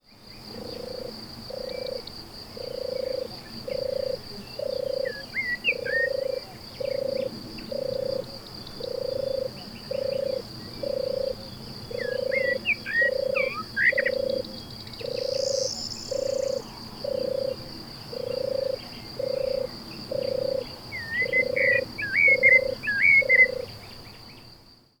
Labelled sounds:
European Turtle Dove (Streptopelia turtur)
- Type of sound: song
- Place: Labarthe-Bleys, Tarn, Occitanie, France
- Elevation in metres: 170
- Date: 2017-05-28 19:45
- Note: Same bird as XC392900, XC392901and XC392903. High-pass filtered (350Hz, 6dB)